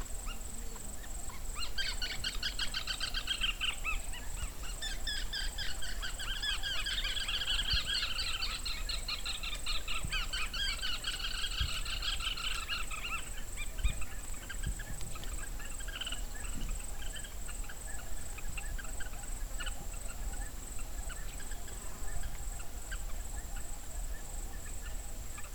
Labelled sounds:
Red-throated Bee-eater (Merops bulocki)
- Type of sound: call
- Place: Larabanga, West Gonja, Northern Region, Ghana
- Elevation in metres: 170
- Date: 2001-01-26 17:00